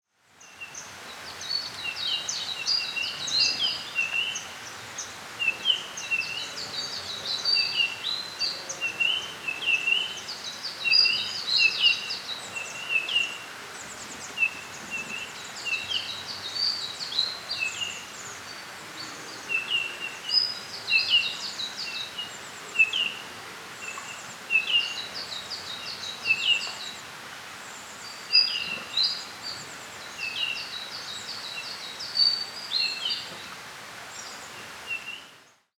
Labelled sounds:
Red-headed Bullfinch (Pyrrhula erythrocephala)
- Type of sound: call
- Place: near Mangengoth, Helambu region, Nepal
- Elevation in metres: 3300
- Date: 2023-03-09 08:30